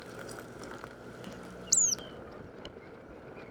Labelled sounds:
Red-throated Pipit (Anthus cervinus)
- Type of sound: call, flight call
- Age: adult
- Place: Hyères, Var, Provence-Alpes-Côte d'Azur, France
- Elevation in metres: 0
- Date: 2021-04-21 14:30